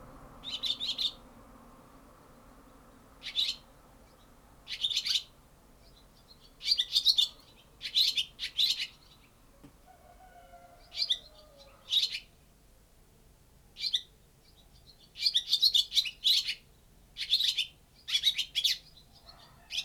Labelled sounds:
Barn Swallow (Hirundo rustica)
- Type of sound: song
- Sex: male
- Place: Ryedale District (near Helperthorpe), North Yorkshire, England, United Kingdom
- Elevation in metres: 80
- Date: 2011-08-04 05:15